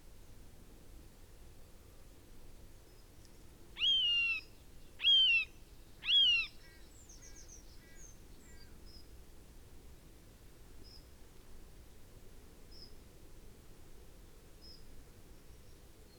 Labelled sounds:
Common Buzzard (Buteo buteo)
- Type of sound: call